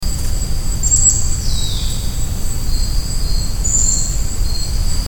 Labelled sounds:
Blue-crowned Hanging Parrot (Loriculus galgulus)
- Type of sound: flight call
- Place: Sungai Wain Protection Forest, East Kalimantan, Borneo, Indonesia
- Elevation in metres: 50
- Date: 2005-04-25
- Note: Afternoon. Primary forest in unburned part